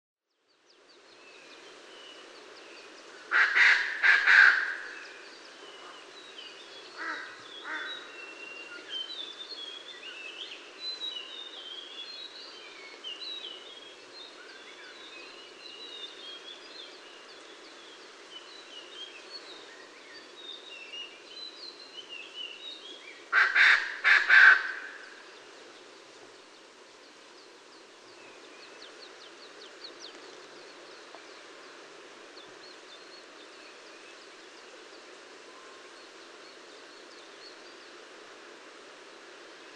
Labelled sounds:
Koklass Pheasant (Pucrasia macrolopha)